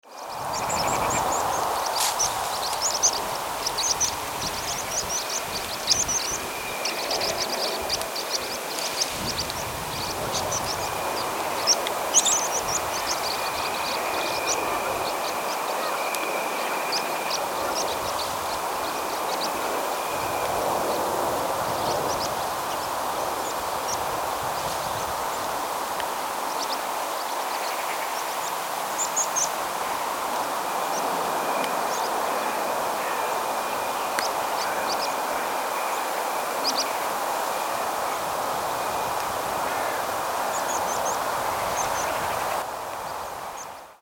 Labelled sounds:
Meadow Pipit (Anthus pratensis)
- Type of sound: flight call
- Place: Send, Surrey, England, United Kingdom
- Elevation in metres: 20